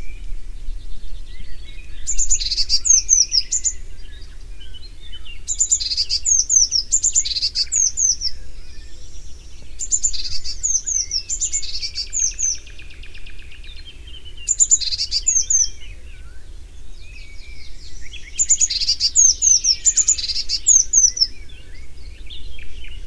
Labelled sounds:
Eurasian Blue Tit (Cyanistes caeruleus)
- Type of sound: song